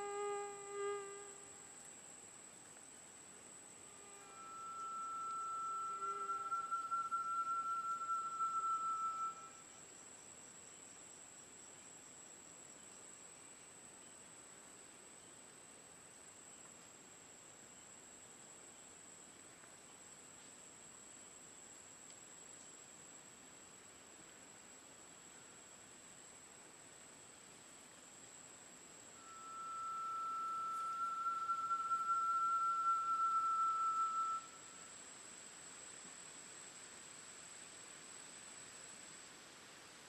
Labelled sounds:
Brazilian Tinamou (Crypturellus strigulosus)
- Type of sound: song